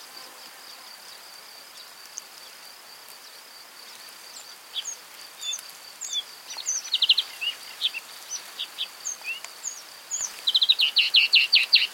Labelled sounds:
Marsh Warbler (Acrocephalus palustris)
- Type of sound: song